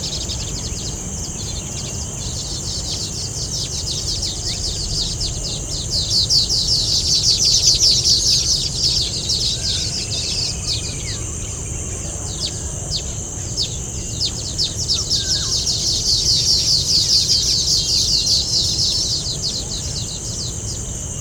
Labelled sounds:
Baya Weaver (Ploceus philippinus)
- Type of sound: song
- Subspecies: infortunatus
- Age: adult
- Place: Sungei Buloh Wetland Reseerve, Singapore
- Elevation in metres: 0
- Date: 2021-05-01 08:31
- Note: A flock of nesting birds. Probably mostly males calling